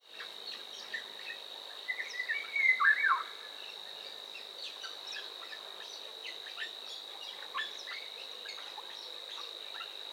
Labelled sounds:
Eurasian Golden Oriole (Oriolus oriolus)
- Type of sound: song
- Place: Landkreis Vorpommern-Greifswald (near Bugewitz), Mecklenburg-Vorpommern, Germany
- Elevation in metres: 0
- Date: 2020-07-14 07:30